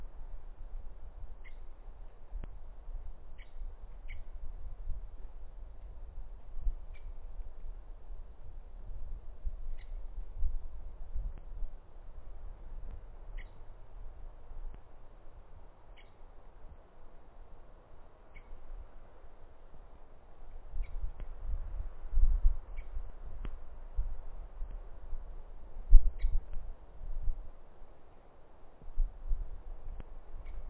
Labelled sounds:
Great Spotted Woodpecker (Dendrocopos major)
- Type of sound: call, song
- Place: Gran Canaria (near Agaete), Las Palmas, Canary Islands, Spain
- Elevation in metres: 190
- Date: 2021-05-17 10:30